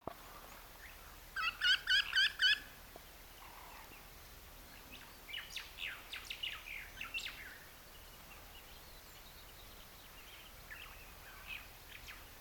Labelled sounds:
Red-throated Wryneck (Jynx ruficollis)
- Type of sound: call
- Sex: male
- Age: adult
- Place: Biddulphsberg, Senekal, Free State, South Africa
- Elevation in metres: 1600
- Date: 2021-08-24 17:30